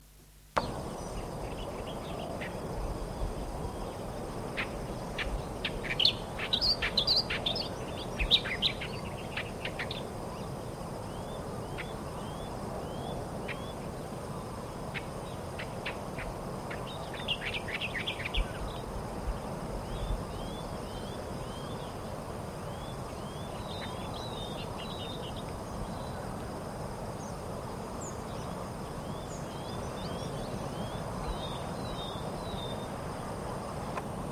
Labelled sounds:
Clamorous Reed Warbler (Acrocephalus stentoreus)
- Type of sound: song
- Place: about 2-3 km from the Indonesian border, East Timor
- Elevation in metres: 17
- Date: 2005-05-06
- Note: Previously published on AVoCet as AV4781 Certainty: 100%. ID determined by: not specifically indicated; recordist normally sees birds recorded and indicates if any question. GPS: Estimate from Google Earth. Habitat: in reeds fringing a dry lake on the south coast. narration sounds slightly fast